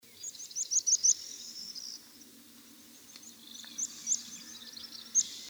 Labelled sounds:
Meadow Pipit (Anthus pratensis)
- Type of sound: flight call
- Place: Timoneda d'Alfés, Lleida, Catalonia, Spain
- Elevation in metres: 190
- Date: 2014-03-02 10:36
- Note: Small flock in flight